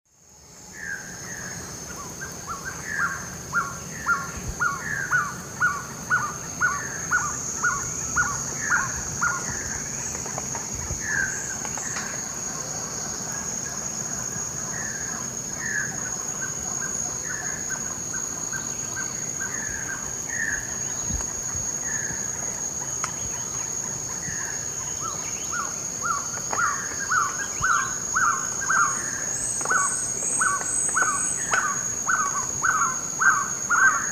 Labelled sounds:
Amazonian Trogon (Trogon ramonianus)
- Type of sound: duet
- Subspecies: crissalis
- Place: Orellana: "Maxus" road km 37 (27 km SSE Pompeya), Ecuador
- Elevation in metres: 275
- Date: 1994-10-31